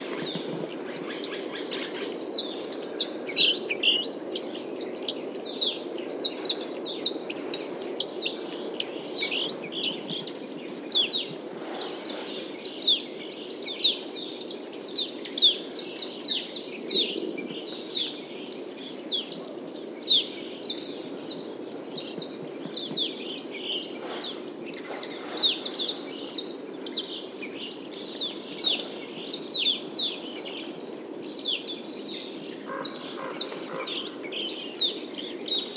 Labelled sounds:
Evening Grosbeak (Hesperiphona vespertina)
- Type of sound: call, flight call
- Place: Grassy Hollow, Angeles National Forest, Los Angeles County, California, United States
- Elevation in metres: 2200
- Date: 2020-01-25 08:14
- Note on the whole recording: Type 1 evening grosbeak flight calls, trills, and other vocalizations. Type 2 red crossbill toops are also audible. Habitat: open Jeffrey pine and white fir forest. Equipment: Sony PCM-M10, Sennheiser ME62, and a Telinga 22 inch parabola hand-held